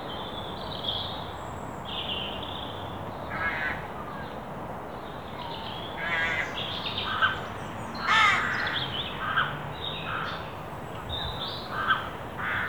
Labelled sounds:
Rook (Corvus frugilegus)